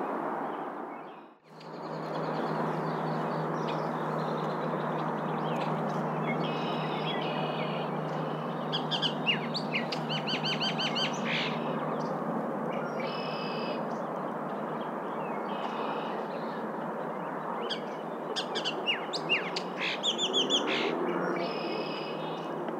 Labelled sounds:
Bullock's Oriole (Icterus bullockii)
- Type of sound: song